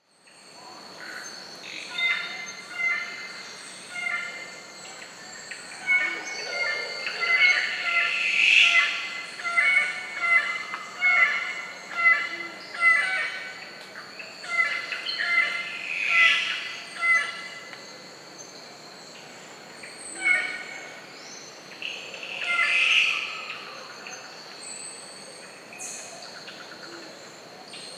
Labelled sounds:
Blue-backed Parrot (Tanygnathus sumatranus)
- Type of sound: call
- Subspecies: sumatranus
- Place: Sulawesi: Tangkoko lowlands, Indonesia
- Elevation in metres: 30
- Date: 2018-05-02 09:30